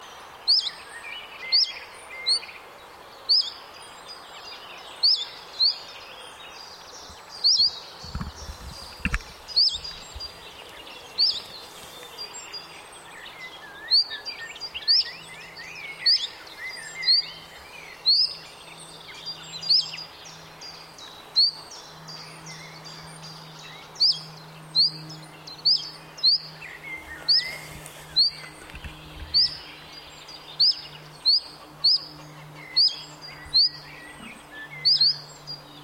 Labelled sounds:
Common Chiffchaff (Phylloscopus collybita)
- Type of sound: call, sweeoo call
- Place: Winterswijk Ratum, Winterswijk, Gelderland, Netherlands
- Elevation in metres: 60
- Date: 2017-04-27 08:00